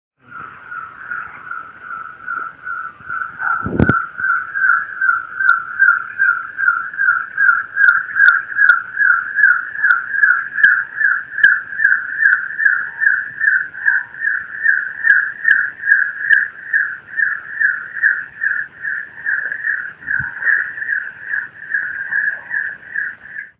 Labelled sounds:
Chestnut-bellied Partridge (Arborophila javanica)
- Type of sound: call
- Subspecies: lawuana
- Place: Bendolawang, Bromo-Tengger-Semeru National Park, Indonesia
- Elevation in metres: 1247
- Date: 2013-07-31 08:45